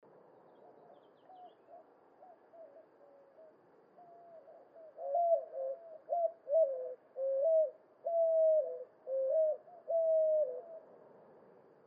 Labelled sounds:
White-winged Dove (Zenaida asiatica)
- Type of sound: song
- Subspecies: mearnsi
- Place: Estero El Soldado, San Carlos, Guaymas, Sonora, Mexico
- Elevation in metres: 5
- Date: 2018-05-08 06:50